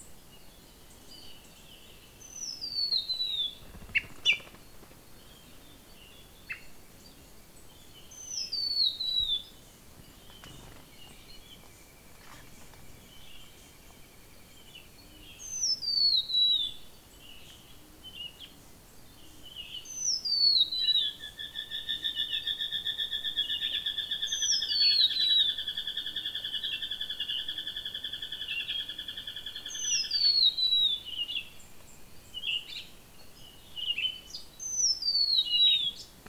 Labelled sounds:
Chestnut-bellied Mountain Tanager (Dubusia castaneoventris)
- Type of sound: song